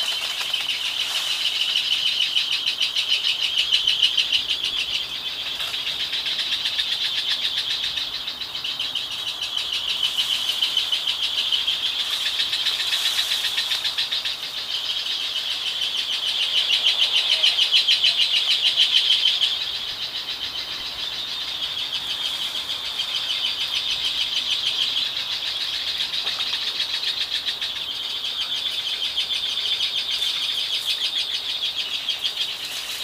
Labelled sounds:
Yellow-crowned Night Heron (Nyctanassa violacea)
- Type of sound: begging call